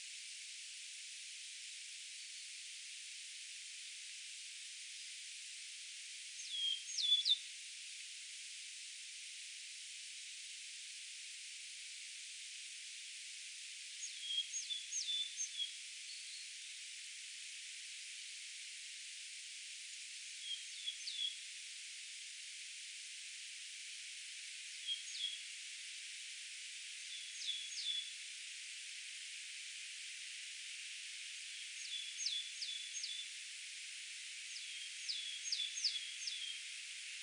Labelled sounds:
Willow Tit (Poecile montanus)
- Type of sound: song